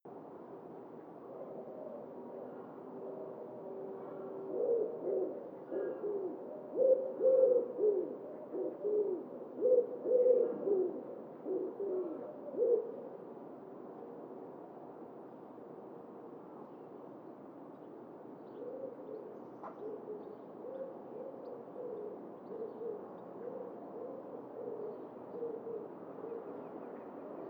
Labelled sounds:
Common Wood Pigeon (Columba palumbus)
- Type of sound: song
- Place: Arnhem, Arnhem, Gelderland, Netherlands
- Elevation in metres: 10
- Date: 2016-07-25 06:10